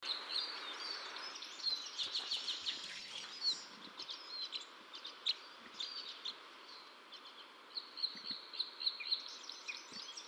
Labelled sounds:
Red Crossbill (Loxia curvirostra)
- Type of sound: call, song, excitement call
- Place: Rotlia Stange, County of Hedmark, Norway
- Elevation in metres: 150
- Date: 2020-03-09 08:37